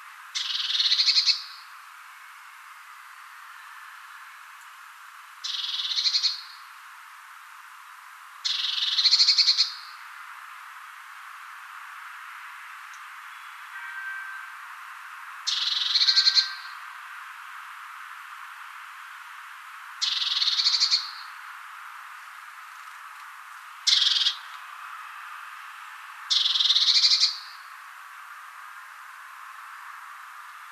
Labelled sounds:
Eurasian Blue Tit (Cyanistes caeruleus)
- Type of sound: call